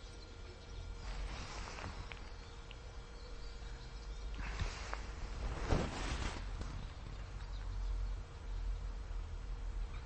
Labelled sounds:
Eurasian Siskin (Spinus spinus)